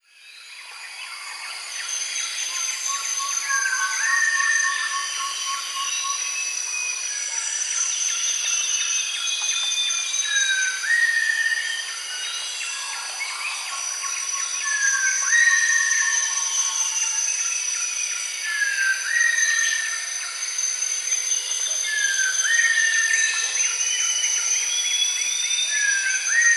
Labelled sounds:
Large Wren-Babbler (Turdinus macrodactylus)
- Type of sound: subsong
- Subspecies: macrodactylus
- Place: Jenut Muda, Taman Negara Pahang, Malaysia
- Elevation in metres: 80
- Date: 2010-08-09 07:00